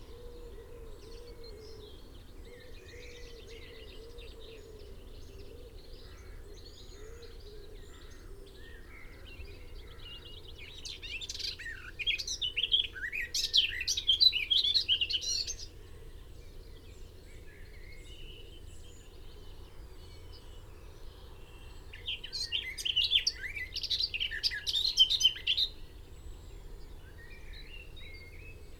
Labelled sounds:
Garden Warbler (Sylvia borin)
- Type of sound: song